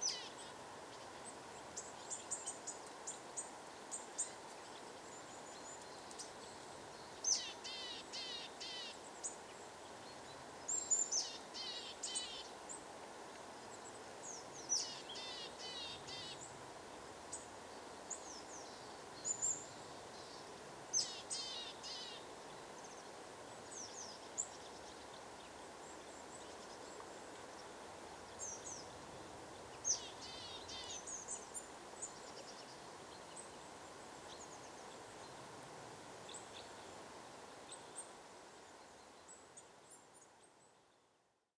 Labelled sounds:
Coal Tit (Periparus ater)